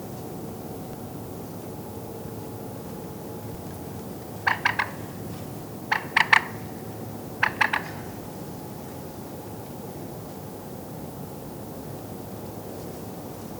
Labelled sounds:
Common Moorhen (Gallinula chloropus)
- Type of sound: nocturnal flight call
- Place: Ida Gerhard, Netherlands
- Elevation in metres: 10
- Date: 2020-04-17 04:39